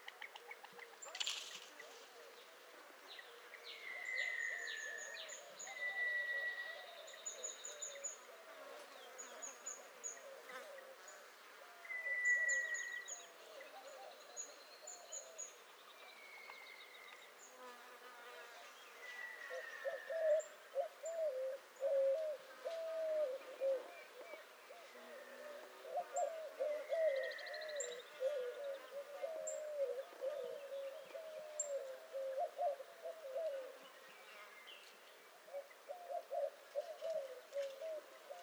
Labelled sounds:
Montezuma Quail (Cyrtonyx montezumae)
- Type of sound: duet